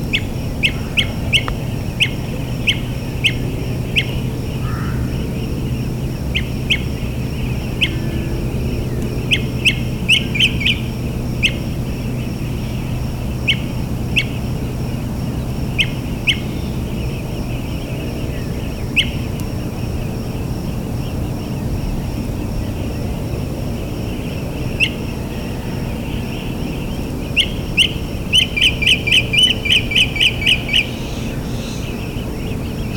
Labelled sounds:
Blue-throated Bee-eater (Merops viridis)
- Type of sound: call
- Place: Morong, Bataan, Central Luzon, Philippines
- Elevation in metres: 110
- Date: 2015-11-19 05:54
- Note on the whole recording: Early morning recording, bird was perched on an electric wire, sometimes darting forth to catch flying insects but returning on the perch, and resuming the song/call